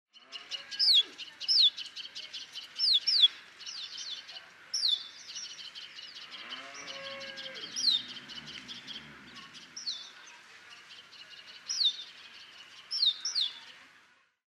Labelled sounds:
Mocking Cliff Chat (Thamnolaea cinnamomeiventris)
- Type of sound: call
- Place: Lake Bishoftu, Ethiopia
- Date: 2015-12-19 8:00